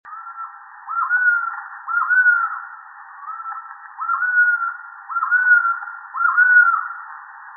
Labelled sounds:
Golden-headed Quetzal (Pharomachrus auriceps)
- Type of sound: song
- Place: Mindo, Pichincha, Ecuador
- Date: 1996-07-09